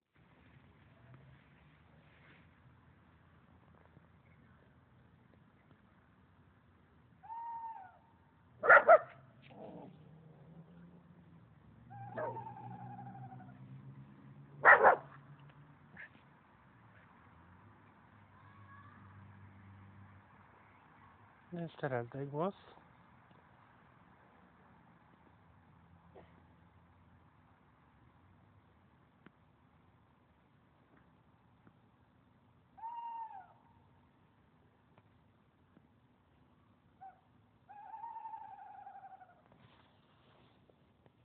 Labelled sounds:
Tawny Owl (Strix aluco)
- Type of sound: call
- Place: Plymouth, Plymouth, England, United Kingdom
- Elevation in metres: 40
- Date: 2019-01-06 17:40